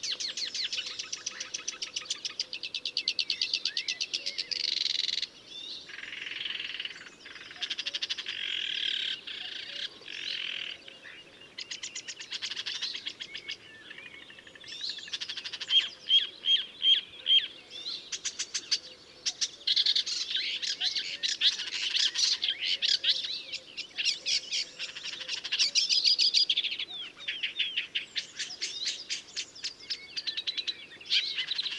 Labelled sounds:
Woodchat Shrike (Lanius senator)
- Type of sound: song